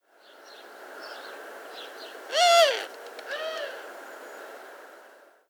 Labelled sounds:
Eurasian Collared Dove (Streptopelia decaocto)
- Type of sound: flight call
- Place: Tychy Hetmańska (near Tychy), Tychy, śląskie, Poland
- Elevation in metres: 260
- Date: 2019-10-20 07:26
- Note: Recorded in the city, high pass filter 350 Hz 48 dB, ZOOM H1n